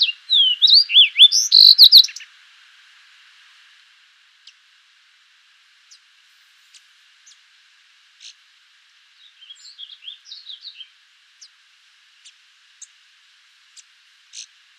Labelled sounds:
Slate-colored Fox Sparrow (Passerella schistacea)